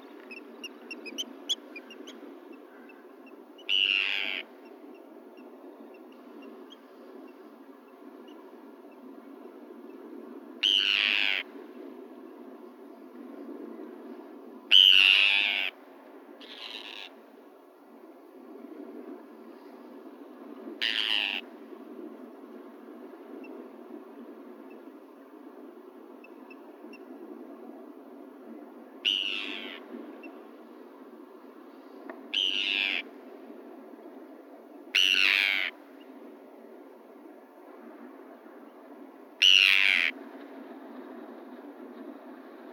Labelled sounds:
Arctic Tern (Sterna paradisaea)
- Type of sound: call